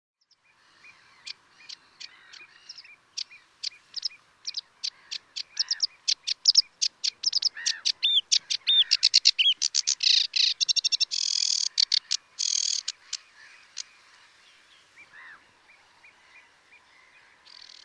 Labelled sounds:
Sedge Warbler (Acrocephalus schoenobaenus)
- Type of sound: song
- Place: Tholen, Tholen, Zeeland, Netherlands
- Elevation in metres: 0
- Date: 2019-05-23 11:30